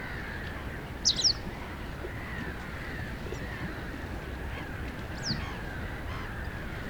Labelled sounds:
White Wagtail (Motacilla alba)
- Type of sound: call
- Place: Rheindelta: Neuer Rhein Mündung, Lagune, Hard, Vorarlberg, Austria
- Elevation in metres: 400
- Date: 2021-03-12 09:00
- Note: "unattended" for a few minutes, but watching from a distance